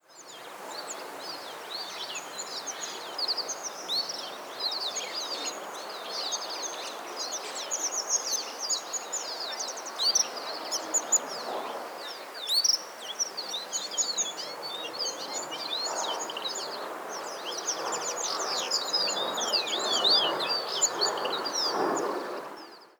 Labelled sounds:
Atlantic Canary (Serinus canaria)
- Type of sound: call
- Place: Madeira, Madeira, Portugal
- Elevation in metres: 40
- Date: 2016-05-03 15:20